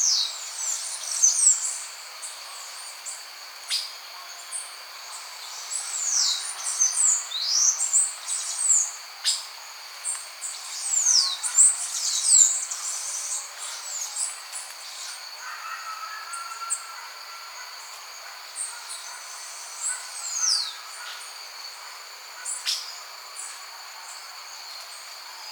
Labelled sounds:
Bananaquit (Coereba flaveola)
- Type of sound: song